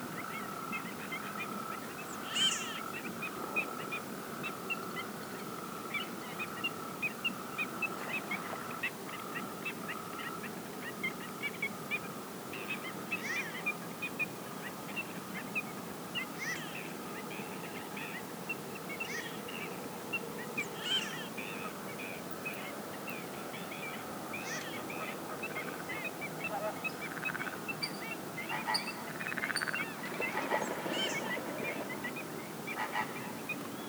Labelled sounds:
Marbled Duck (Marmaronetta angustirostris)
- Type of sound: call